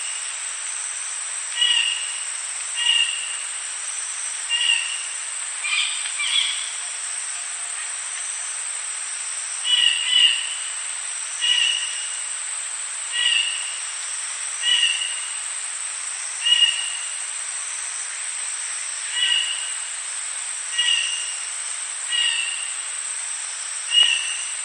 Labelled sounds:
Sapphire-rumped Parrotlet (Touit purpuratus)
- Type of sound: call